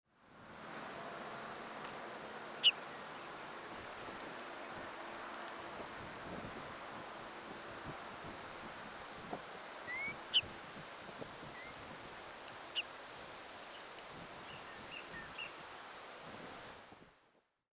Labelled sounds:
Bar-tailed Lark (Ammomanes cinctura)
- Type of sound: call
- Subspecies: arenicolor
- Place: Foum Zguid, Morocco
- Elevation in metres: 670
- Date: 2014-03-08 14:50
- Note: Foraging flock